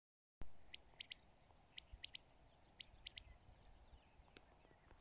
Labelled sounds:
Common Quail (Coturnix coturnix)
- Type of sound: song
- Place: Sikirevci, Općina Sikirevci, Brodsko-posavska županija, Croatia
- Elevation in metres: 2
- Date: 2021-05-16 08:58